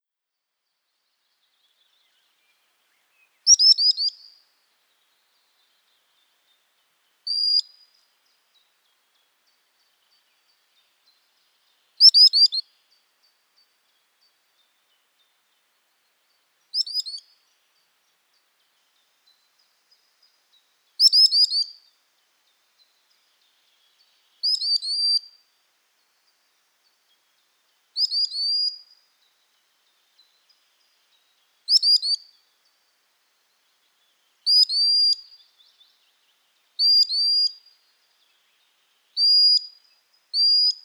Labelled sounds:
Common Sandpiper (Actitis hypoleucos)
- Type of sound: alarm call, call
- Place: Pala, Kuusalu Parish, Harju maakond, Estonia
- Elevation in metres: 90
- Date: 2021-06-25 19:30